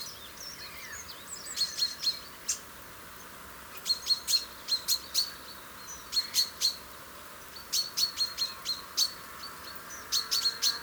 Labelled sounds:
Common Chaffinch (Fringilla coelebs)